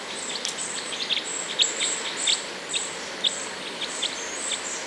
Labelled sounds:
Red Crossbill (Loxia curvirostra)
- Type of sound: flight call
- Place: Moisson, Yvelines, Île-de-France, France
- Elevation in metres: 30
- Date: 2019-07-13 07:00